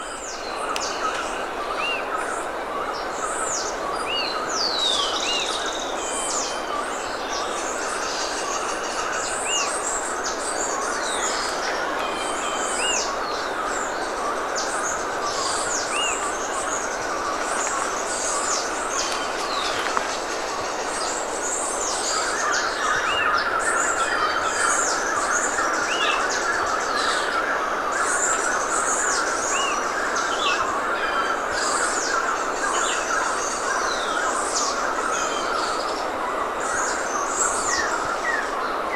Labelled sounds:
Dark-backed Wood Quail (Odontophorus melanonotus)
- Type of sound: song
- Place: Paz de las Aves, Pichincha, Ecuador
- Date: 2006-02-24 06:30
- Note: ID certainty 100%. (Archiv. tape 194 side B track 21 seq. A)